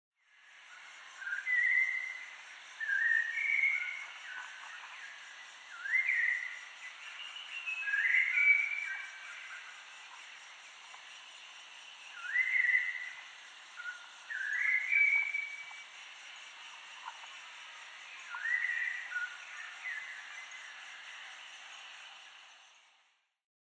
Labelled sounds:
White-chested Alethe (Chamaetylas fuelleborni)
- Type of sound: song
- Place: Amani nature reserve, Tanga, Tanzania
- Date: 2019-11-05 05:30